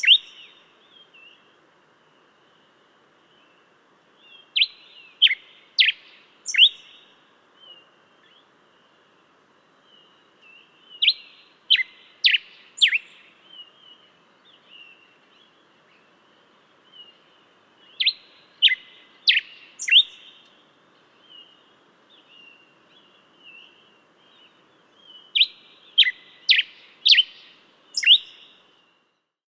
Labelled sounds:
Diuca Finch (Diuca diuca)
- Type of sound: song